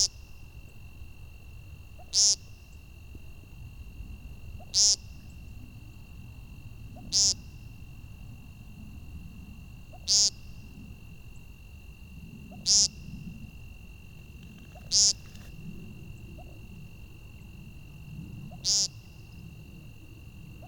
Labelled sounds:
American Woodcock (Scolopax minor)
- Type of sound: call